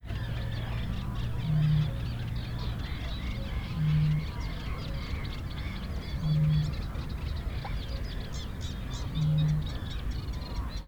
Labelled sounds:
Eurasian Bittern (Botaurus stellaris)
- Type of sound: song
- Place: Landkreis Vorpommern-Greifswald (near Murchin), Mecklenburg-Vorpommern, Germany
- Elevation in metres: 0
- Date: 2022-06-07 06:00